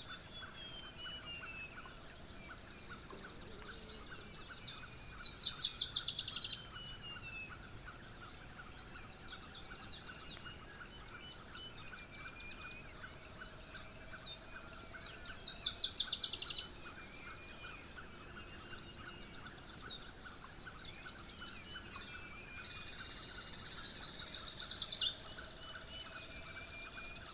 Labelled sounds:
Black-crested Warbler (Myiothlypis nigrocristata)
- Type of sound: song